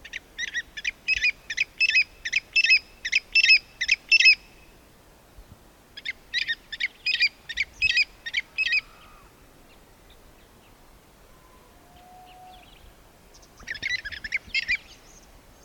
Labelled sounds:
Orange River Francolin (Scleroptila gutturalis)
- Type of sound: call